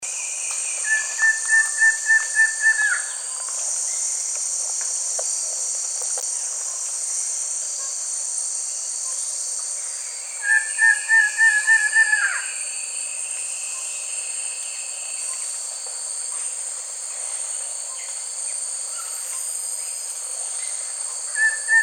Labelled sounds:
Plain-winged Antshrike (Thamnophilus schistaceus)
- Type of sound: song
- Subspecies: capitalis
- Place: Yasuni NP at Parakeet Lick, Orellana, Ecuador
- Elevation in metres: 250
- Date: 2009-07-03 15:20
- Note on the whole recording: Song from a pair in response to playback, perched about 8m up in humid terra firme forest. Male's black cap was seen by a tour participant, but not by me